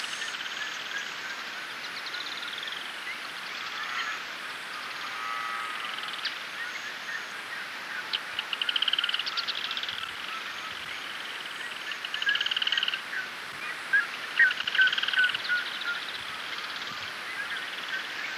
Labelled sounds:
Yellow-chinned Spinetail (Certhiaxis cinnamomeus)
- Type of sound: song, subsong
- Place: Rio Sucuriú, Três Lagoas, Mato Grosso do Sul, Brazil
- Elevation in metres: 290
- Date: 1994-04-02 09:50